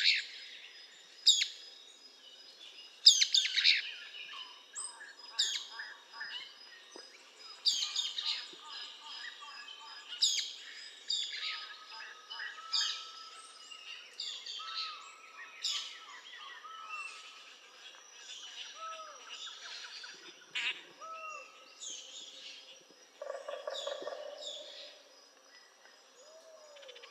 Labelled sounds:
Social Flycatcher (Myiozetetes similis)